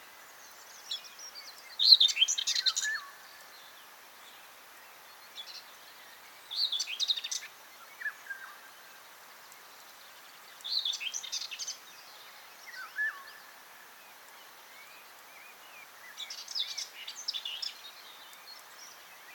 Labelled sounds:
Common Whitethroat (Curruca communis)
- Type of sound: song